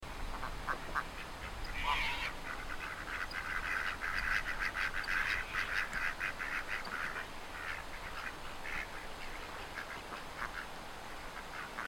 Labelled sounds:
Mallard (Anas platyrhynchos)
- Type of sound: call
- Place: Sale, Victoria, Australia
- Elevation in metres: 10
- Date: 2016-06-07 16:45
- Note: A small flock of Mallard beside a lake. Introduced species